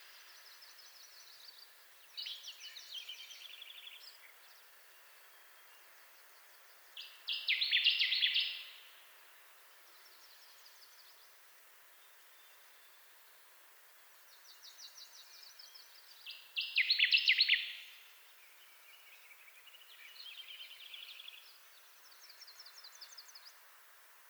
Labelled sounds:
Connecticut Warbler (Oporornis agilis)
- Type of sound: song